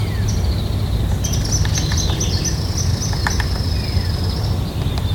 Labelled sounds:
Sooty Tyrannulet (Serpophaga nigricans)
- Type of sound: song
- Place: Victoria, Entre Ríos, Argentina
- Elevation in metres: 10
- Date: 2018-10-15 09:00